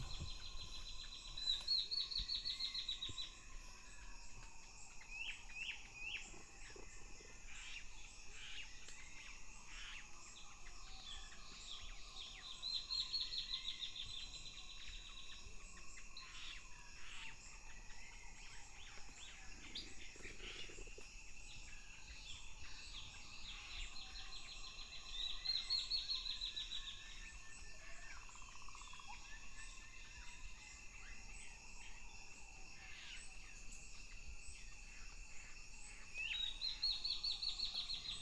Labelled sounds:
Dot-winged Antwren (Microrhopias quixensis)
- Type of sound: song
- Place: CICRA, PE, Peru
- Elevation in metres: 350
- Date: 2007-10-18 05:45
- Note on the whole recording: track T1444. Habitat: Bamboo. Weather: Cool, cloudy. Id-ed by: Voice+sight. Sex of main vocalizer: M. Number vocalizing: 2